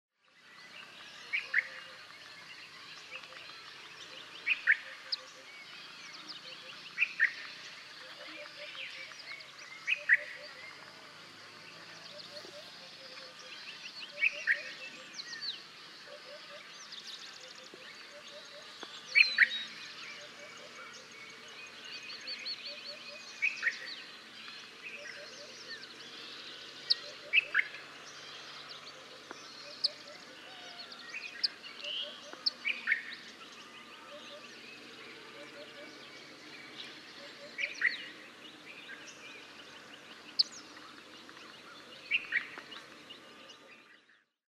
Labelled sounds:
Red-vented Bulbul (Pycnonotus cafer)
- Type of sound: call
- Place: Mysore-Ooty Rooad, The Nilgiris County, Tamil Nadu, India
- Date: 2017-04-19 8:30